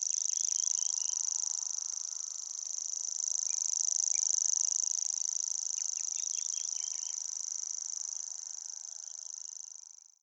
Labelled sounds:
Common Grasshopper Warbler (Locustella naevia)
- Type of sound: song